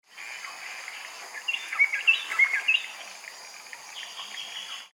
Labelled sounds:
Dark-capped Bulbul (Pycnonotus tricolor)
- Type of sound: call
- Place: Mubwindi trail, Ruhija, Bwindi Impenetrable Forest, Uganda
- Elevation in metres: 2200
- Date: 2015-02-27 11:36